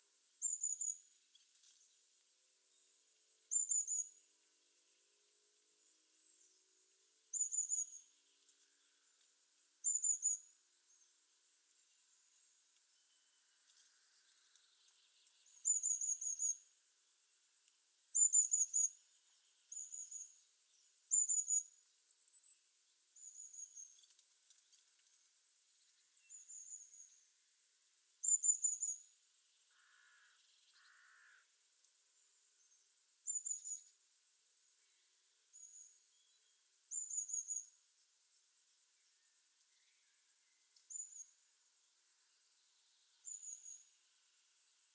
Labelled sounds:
Long-tailed Tit (Aegithalos caudatus)
- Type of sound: call
- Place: Raizeux, Yvelines, Île-de-France, France
- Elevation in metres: 130
- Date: 2022-07-05 19:30